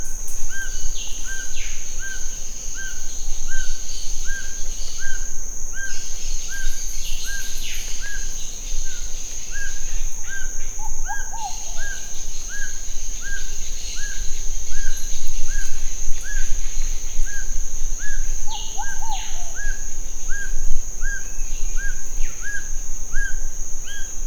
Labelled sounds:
Black Bushbird (Neoctantes niger)
- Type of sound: song
- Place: Matraca trail, Inirida, Guainia, Colombia
- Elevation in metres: 100
- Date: 2018-11-12 07:48
- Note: Probably the same bird as in XC443948